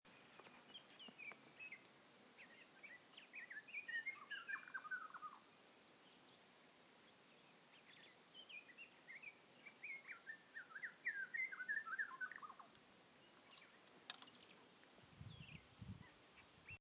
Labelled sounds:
Rockrunner (Achaetops pycnopygius)
- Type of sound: song
- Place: Waterberg Park, Namibia
- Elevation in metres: 1500
- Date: 2016-01-03 09:00
- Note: No modification of recording. Calling from sub-canopy. Stimulated with playback, continued to call for c.12 minutes without further provocation. Part of same sequence as XC332347